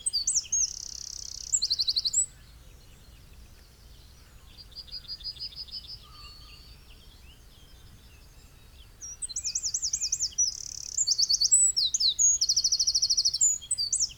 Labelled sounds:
Eurasian Wren (Troglodytes troglodytes)
- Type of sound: song